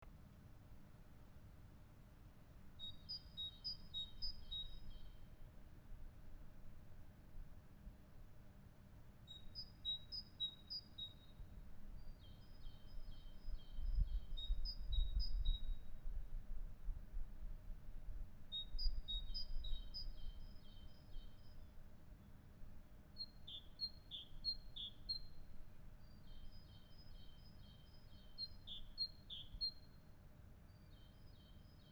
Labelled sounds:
Great Tit (Parus major)
- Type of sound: song
- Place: Laiska, Valkeakoski, Pirkanmaa, Finland
- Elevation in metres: 100
- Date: 2016-06-22 03:17
- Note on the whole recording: Great Tits were singing during sunrise in gardens of detached area, downtown of Valkeakoski. No modification of recording